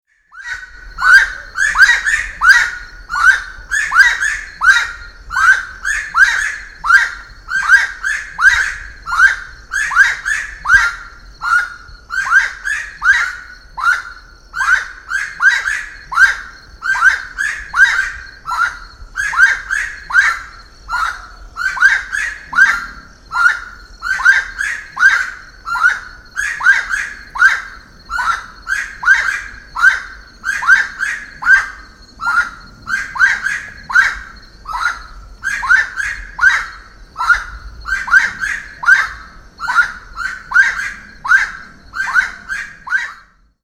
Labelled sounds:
Slaty-breasted Wood Rail (Aramides saracura)
- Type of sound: song
- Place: Bairro do Guaraú, Peruíbe, São Paulo State, Brazil
- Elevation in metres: 10
- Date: 2008-11-05